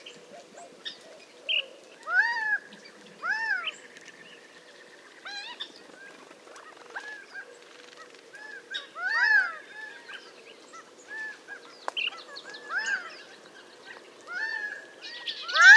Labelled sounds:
Gambel's Quail (Callipepla gambelii)